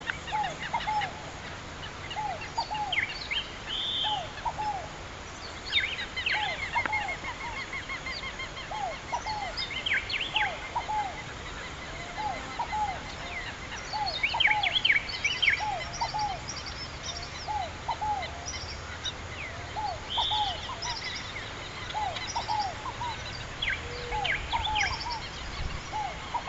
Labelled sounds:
Scaled Dove (Columbina squammata)
- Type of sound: song
- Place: Bachaquero, Venezuela
- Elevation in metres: 10
- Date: 2011-03-16